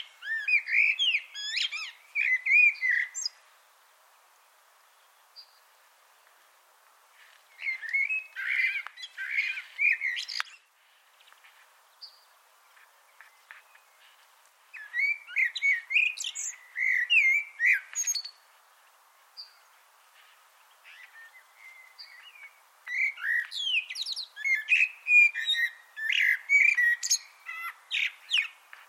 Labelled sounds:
Common Blackbird (Turdus merula)
- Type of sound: song